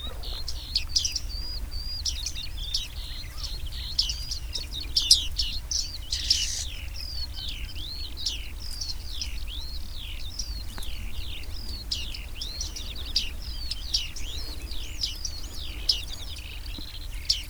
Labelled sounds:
Bearded Reedling (Panurus biarmicus)